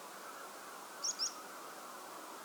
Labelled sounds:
Meadow Pipit (Anthus pratensis)
- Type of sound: call, flight call, nocturnal flight call
- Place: Knott End-on-Sea, Fylde, Lancashire, England, United Kingdom
- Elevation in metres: 0
- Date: 2021-03-31 05:35